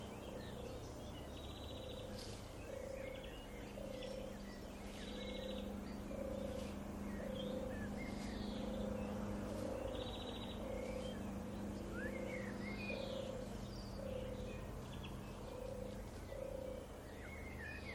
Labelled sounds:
European Turtle Dove (Streptopelia turtur)
- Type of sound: song
- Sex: male
- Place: Region Hannover (near Uetze), Niedersachsen, Germany
- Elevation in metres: 60
- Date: 2022-06-02 17:27
- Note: Tascam DR-05X – recording not modified. Recorded in trees at nearby lake